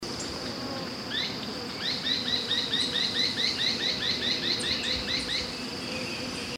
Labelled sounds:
Azara's Spinetail (Synallaxis azarae)
- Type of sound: alarm call
- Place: Jujuy: PN Calilegua, Argentina
- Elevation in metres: 1500
- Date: 2000-01-29 15:45
- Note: Tape ref. (A 41-42)